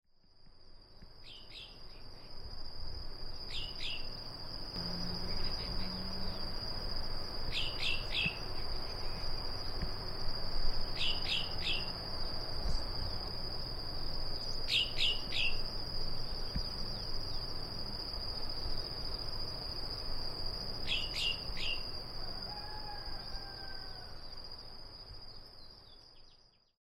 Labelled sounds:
Pale-breasted Thrush (Turdus leucomelas)
- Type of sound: call
- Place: APA Capivari Monos, São Paulo, SP, Brazil
- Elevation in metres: 700
- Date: 2010-04-22 07:00